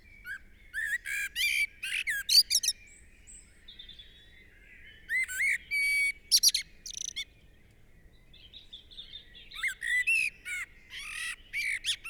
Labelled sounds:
Common Blackbird (Turdus merula)
- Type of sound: song